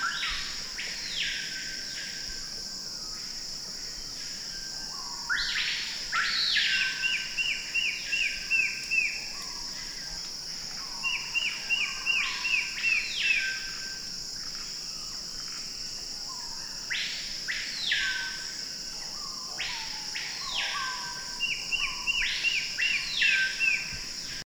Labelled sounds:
Black-headed Antbird (Percnostola rufifrons)
- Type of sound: song